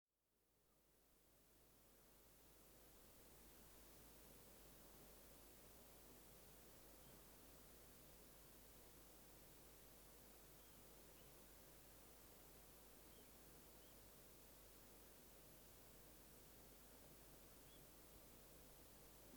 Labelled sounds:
Eurasian Oystercatcher (Haematopus ostralegus)
- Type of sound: nocturnal flight call
- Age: adult
- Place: Rùm, Highland Council, Scotland, United Kingdom
- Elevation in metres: 10
- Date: 2021-05-08 01:00